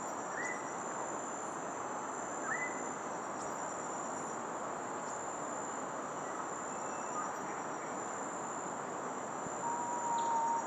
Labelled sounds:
Green Broadbill (Calyptomena viridis)